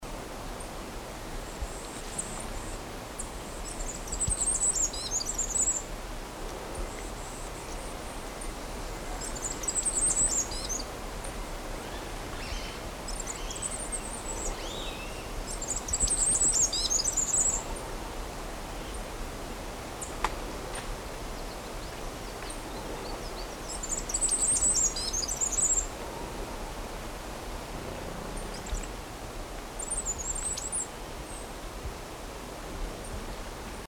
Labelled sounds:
Mountain Wren (Troglodytes solstitialis)
- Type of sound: song
- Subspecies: solitarius
- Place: Colombia Finca La Selva (Quebrada San Jose), sobre Toche, Cajamarca, Tolima, Colombia
- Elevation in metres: 2600
- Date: 1998-07-15 07:15